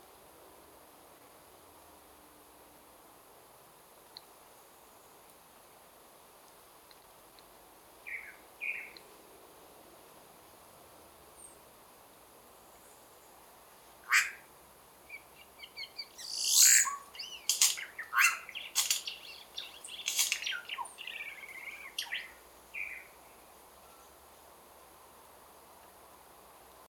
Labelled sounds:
Red-rumped Cacique (Cacicus haemorrhous)
- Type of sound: song